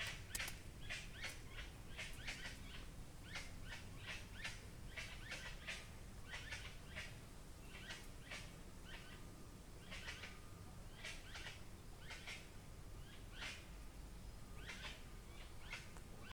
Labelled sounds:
Colombian Chachalaca (Ortalis columbiana)
- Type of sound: call